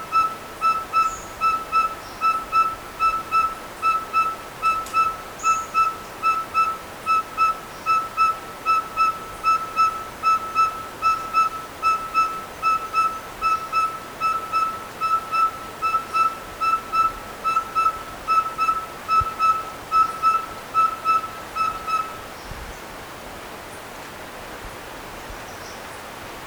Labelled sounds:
Cloud-forest Pygmy Owl (Glaucidium nubicola)
- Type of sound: song